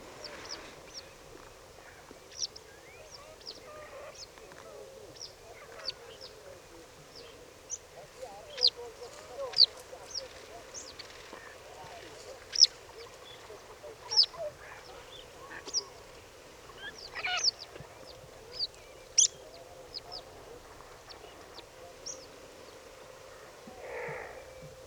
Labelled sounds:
Citrine Wagtail (Motacilla citreola)
- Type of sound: flight call
- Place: Altanteel, Zereg, Khovd, Mongolia
- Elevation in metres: 1100
- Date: 2022-10-02 09:30